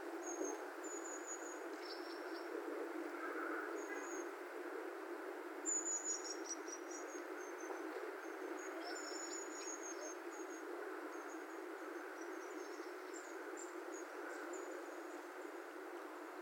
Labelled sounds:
Long-tailed Tit (Aegithalos caudatus)